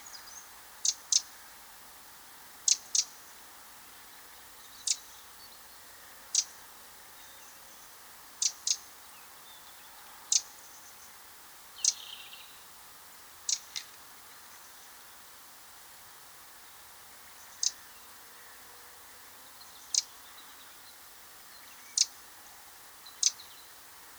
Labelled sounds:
Eurasian Wren (Troglodytes troglodytes)
- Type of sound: call, double call
- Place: Davron, Yvelines, Île-de-France, France
- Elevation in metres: 110
- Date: 2021-10-17 09:00